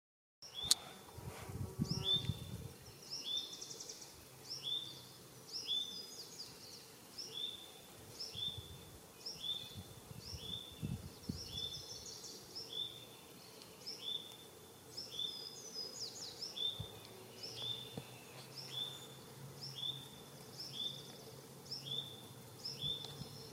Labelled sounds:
Hutton's Vireo (Vireo huttoni)
- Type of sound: song
- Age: adult, uncertain
- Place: Vancouver Island (near Victoria), Capital, British Columbia, Canada
- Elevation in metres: 160
- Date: 2021-06-12 12:00